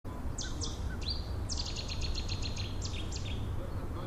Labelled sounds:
Cetti's Warbler (Cettia cetti)
- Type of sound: song
- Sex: male
- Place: parque del alamillo, sevilla, andalucía, Spain
- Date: 2014-11-18
- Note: An urban park with natural vegetation and two lakes. Un gran parque periurbano con vegetación autóptona y dos estanques, uno mayor y otro más pequeño